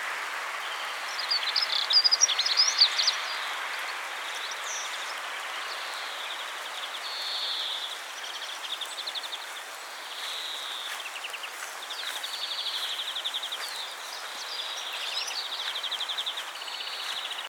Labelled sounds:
Dunnock (Prunella modularis)
- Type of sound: song